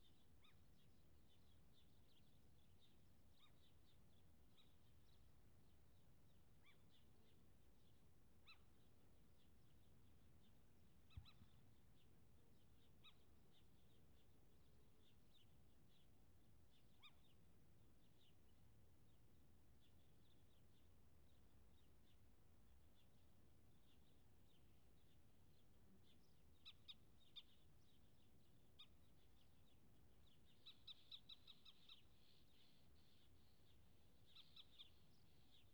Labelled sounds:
Little Owl (Athene noctua)
- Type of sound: call